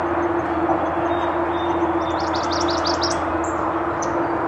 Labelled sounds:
Palm Warbler (Setophaga palmarum)
- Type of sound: call
- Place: BENNETT MEADOWS, NORTHFIELD, MA, United States
- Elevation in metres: 500
- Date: 2011-04-11